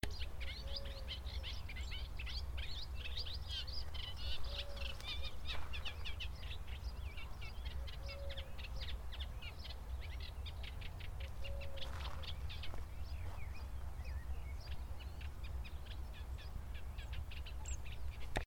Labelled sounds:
Eurasian Reed Warbler (Acrocephalus scirpaceus)
- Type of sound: song
- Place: Baix Camp (near Cambrils), Tarragona, Catalunya, Spain
- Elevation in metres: 0
- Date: 2020-06-01 10:00